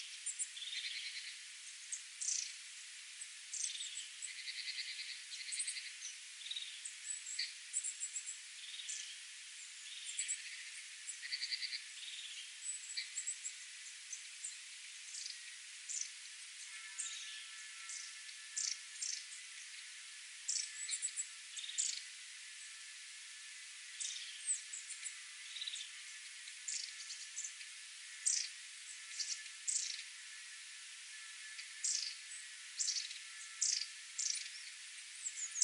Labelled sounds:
Long-tailed Tit (Aegithalos caudatus)